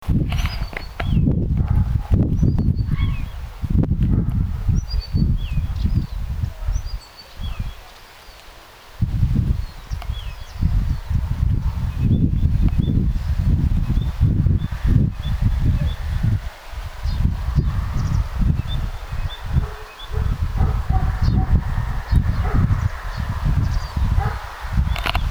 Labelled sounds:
Blyth's Reed Warbler (Acrocephalus dumetorum)
- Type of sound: song
- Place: Ås Bysågen (near Östersund), Krokom Municipality, Jämtlands län, Sweden
- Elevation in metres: 320
- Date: 2022-06-22 19:20